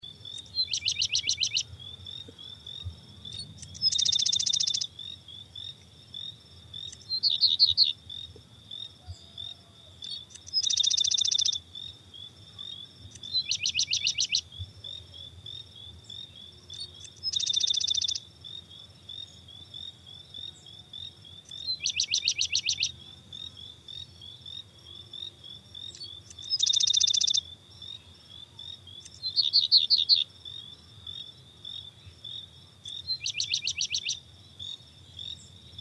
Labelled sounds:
Grass Wren (Cistothorus platensis)
- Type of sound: song
- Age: adult
- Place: Patrocínio, Minas Gerais State, Brazil
- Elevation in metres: 950
- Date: 2022-11-13 06:30